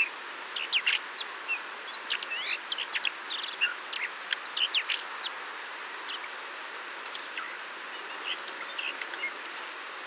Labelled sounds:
Alpine Accentor (Prunella collaris)